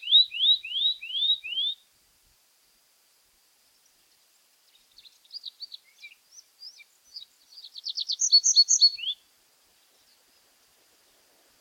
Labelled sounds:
Semicollared Flycatcher (Ficedula semitorquata)
- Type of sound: song